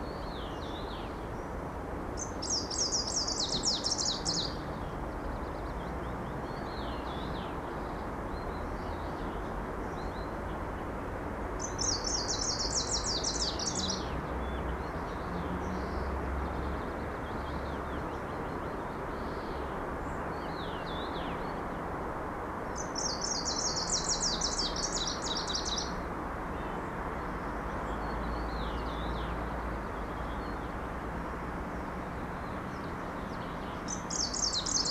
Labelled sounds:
Greenish Warbler (Phylloscopus trochiloides)
- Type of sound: song